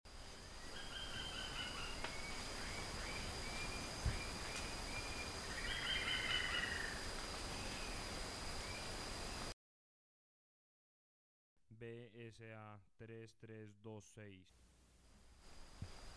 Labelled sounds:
Bronzy Jacamar (Galbula leucogastra)
- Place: PNN Chiribiquete, cuñaré, Colombia
- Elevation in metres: 350
- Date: 2000-01-11